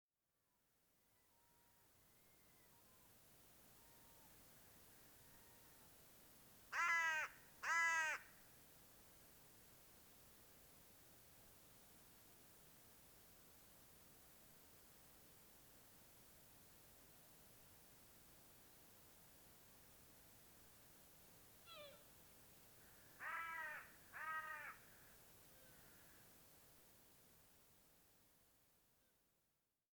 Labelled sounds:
Hooded Crow (Corvus cornix)
- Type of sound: call
- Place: Rùm, Highland Council, Scotland, United Kingdom
- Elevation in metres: 10
- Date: 2021-08-23 05:35
- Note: Red deer calf call also